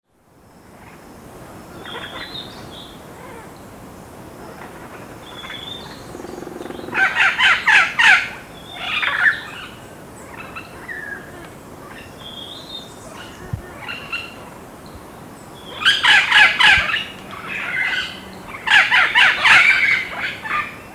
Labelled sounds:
Scaly-naped Amazon (Amazona mercenarius)
- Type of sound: call
- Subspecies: canipalliata
- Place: Carchi: Chilma, Ecuador
- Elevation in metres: 2180
- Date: 2002-04-28 06:15